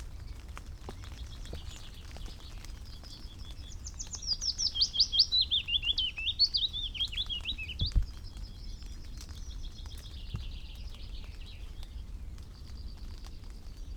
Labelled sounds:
Willow Warbler (Phylloscopus trochilus)
- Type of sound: song